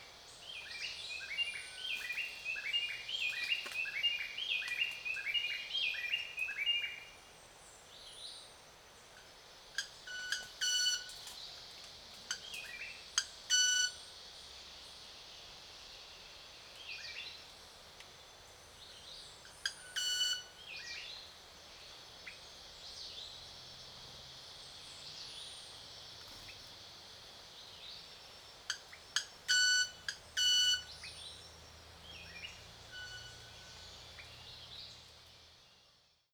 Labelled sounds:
Club-winged Manakin (Machaeropterus deliciosus)
- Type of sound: song